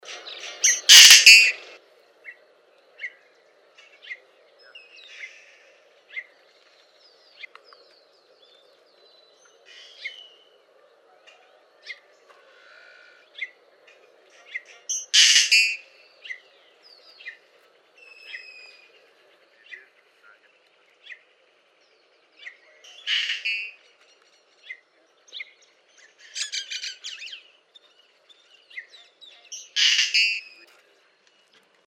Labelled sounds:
Mexican Cacique (Cassiculus melanicterus)
- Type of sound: song
- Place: nr Puerto Arista, Chiapas, Mexico
- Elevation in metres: 10
- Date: 2015-03-30 06:25
- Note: many intervals altered because of much noise